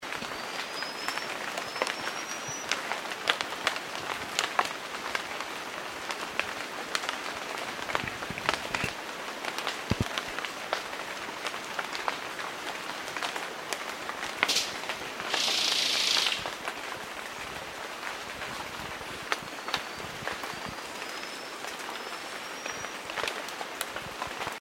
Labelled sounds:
Sickle-winged Guan (Chamaepetes goudotii)
- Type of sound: song
- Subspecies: fagani
- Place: Reserva Los Cedros, Imbabura, Ecuador
- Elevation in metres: 1810
- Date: 2008-06-20 10:50
- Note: First note of first song phrase (0.0 sec.) cut off. Second song phrase at 19.4 sec. Wing-snapping (0:14.5) given in flight between perches